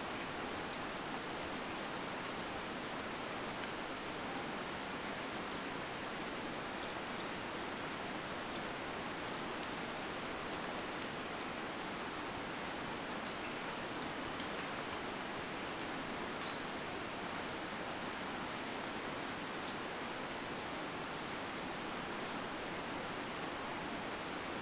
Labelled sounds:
Rufous-rumped Antwren (Euchrepomis callinota)
- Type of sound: song